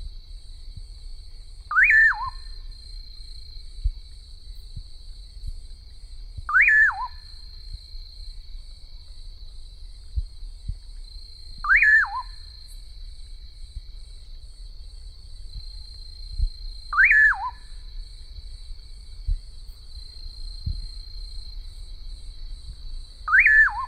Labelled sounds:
Pauraque (Nyctidromus albicollis)
- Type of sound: song